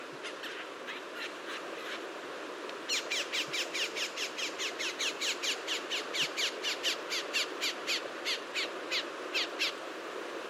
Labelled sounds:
Colombian Mountain Grackle (Macroagelaius subalaris)
- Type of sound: call
- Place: Onzaga road near Soata, Boyaca, Colombia
- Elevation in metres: 2700
- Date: 2017-01-19 16:30